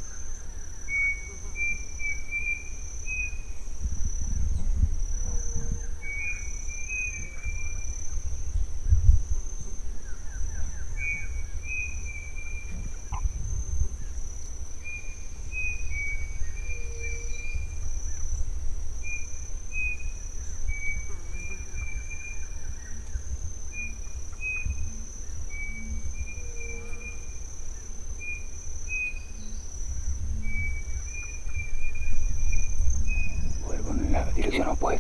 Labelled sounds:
Pavonine Cuckoo (Dromococcyx pavoninus)
- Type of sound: song